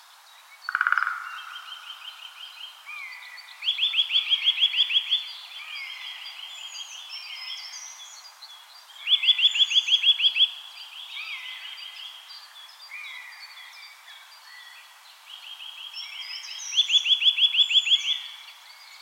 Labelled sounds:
Eurasian Nuthatch (Sitta europaea)
- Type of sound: call, song, wingbeats
- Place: Oud-Heverlee, Vlaams-Brabant, Vlaanderen, Belgium
- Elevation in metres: 20
- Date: 2020-03-17 10:00